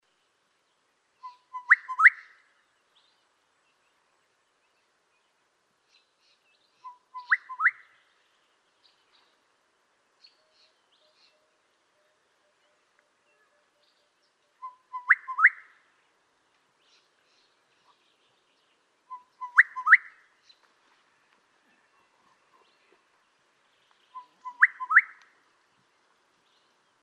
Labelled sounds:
Gorgeous Bushshrike (Telophorus viridis)
- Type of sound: song
- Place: Mkhuze Game Reserve, Kwazulu-Natal, South Africa
- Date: 2014-11-03 14:00